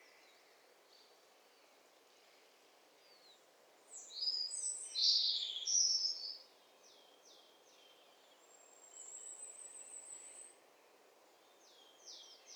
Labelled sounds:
Hazel Grouse (Tetrastes bonasia)
- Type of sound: song